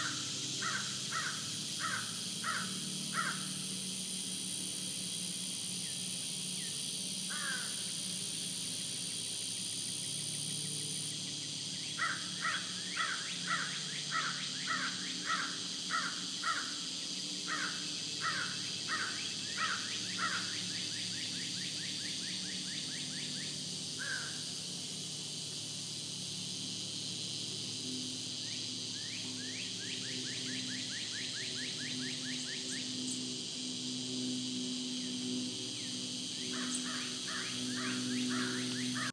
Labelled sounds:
American Crow (Corvus brachyrhynchos)
- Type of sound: call, song
- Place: Barataria Preserve, Jean Lafitte NHP, Jefferson Parish, Louisiana, United States
- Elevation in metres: 0
- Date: 2015-06-25 09:00